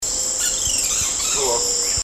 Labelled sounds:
Pink-throated Becard (Pachyramphus minor)
- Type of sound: call
- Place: Amazonia Lodge, Peru
- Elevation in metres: 500
- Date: 2010-11-23
- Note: call of a bird taking off; after playback